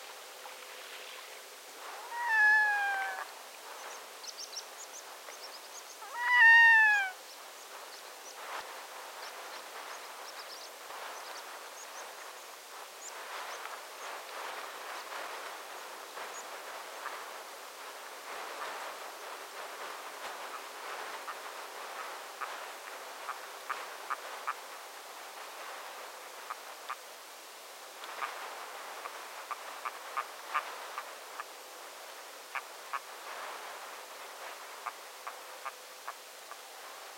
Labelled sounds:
Red-throated Loon (Gavia stellata)
- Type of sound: alarm call, flight call
- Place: Vadsø, Finnmark, Norway
- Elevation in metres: 80
- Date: 2019-08-25 08:00